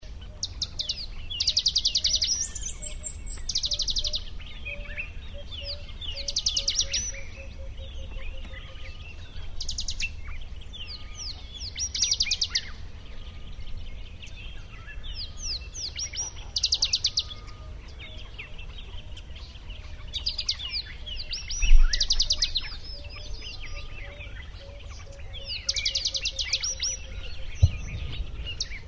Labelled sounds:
Marico Sunbird (Cinnyris mariquensis)
- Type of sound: call
- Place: Entabeni Biosphere Reserve, South Africa
- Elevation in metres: 1282
- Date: 2010-01-13 06:15